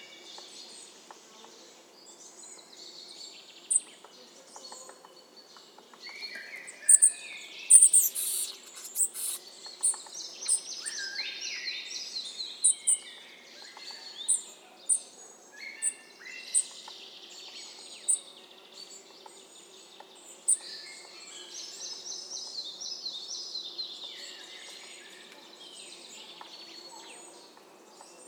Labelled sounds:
European Robin (Erithacus rubecula)
- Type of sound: begging call